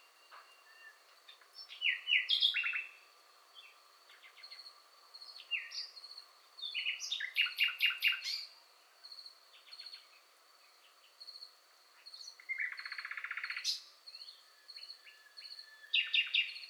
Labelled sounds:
Common Nightingale (Luscinia megarhynchos)